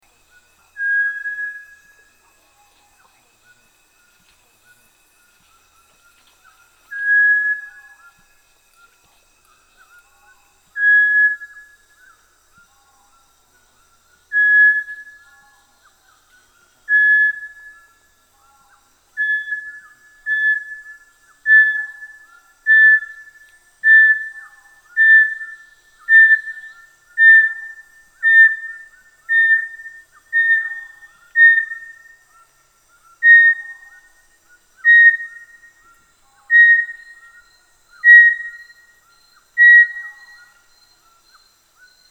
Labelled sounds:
Bartlett's Tinamou (Crypturellus bartletti)
- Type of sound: song
- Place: Explorer's Inn, Tambopata, Peru
- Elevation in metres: 150
- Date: 2011-04-09 17:30
- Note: natural vocalization; first note missed